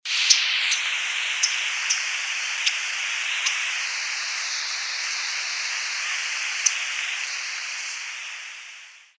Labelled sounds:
Grey-flanked Cinclodes (Cinclodes oustaleti)
- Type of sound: song
- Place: RP El Manzano Historico, Tunuyan, Mendoza, Argentina
- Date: 2007-02-20